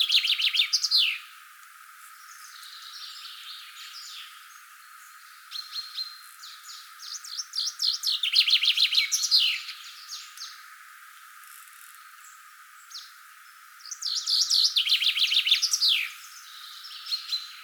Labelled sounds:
Common Chaffinch (Fringilla coelebs)
- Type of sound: song